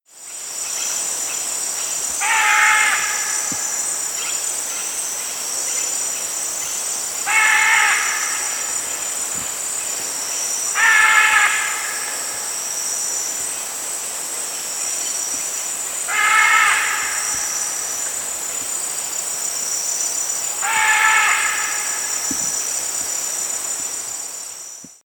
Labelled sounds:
Red-and-green Macaw (Ara chloropterus)
- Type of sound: flight call
- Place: Kourou, piste de la Montagne Plomb, French Guiana
- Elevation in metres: 10
- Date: 2020-07-16 10:30